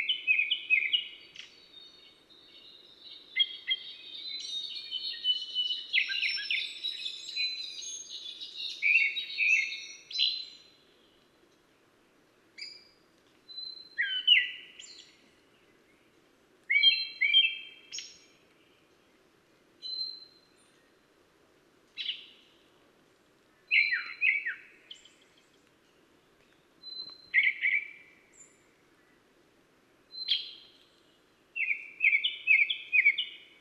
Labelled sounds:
Black Thrush (Turdus infuscatus)
- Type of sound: song